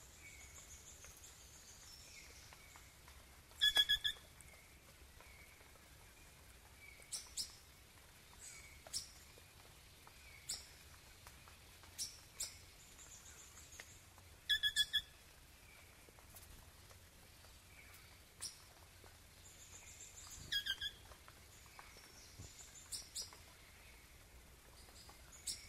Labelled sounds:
Boa Nova Tapaculo (Scytalopus gonzagai)
- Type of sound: call